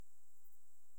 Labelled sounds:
Dark Bush-cricket (Pholidoptera griseoaptera)
- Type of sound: calling song
- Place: Vaals, Vijlen, Groenenweg, Netherlands
- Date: 2017-09-16 00:00